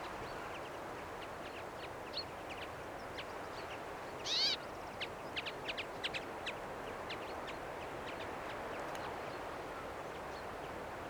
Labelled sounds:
Brambling (Fringilla montifringilla)
- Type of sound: flight call
- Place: Armorique Natural Regional Park (near Ouessant), Finistère, Bretagne, France
- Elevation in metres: 30
- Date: 2018-10-31 09:00